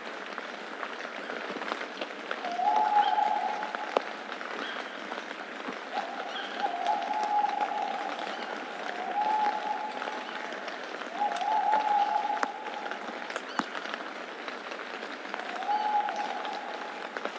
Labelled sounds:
Tawny Owl (Strix aluco)
- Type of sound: call